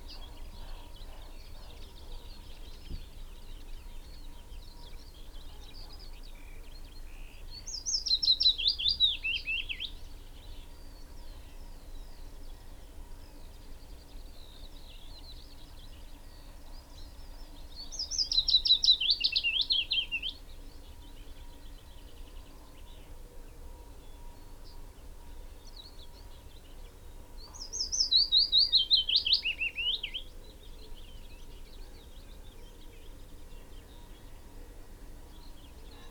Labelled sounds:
Willow Warbler (Phylloscopus trochilus)
- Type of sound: song